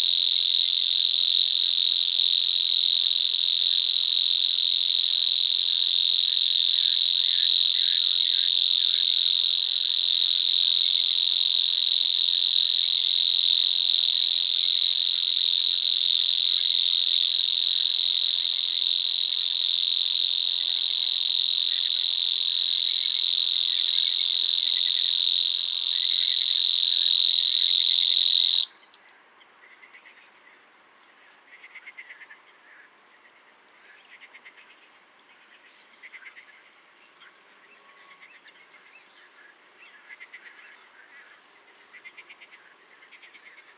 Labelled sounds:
Savi's Warbler (Locustella luscinioides)
- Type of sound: song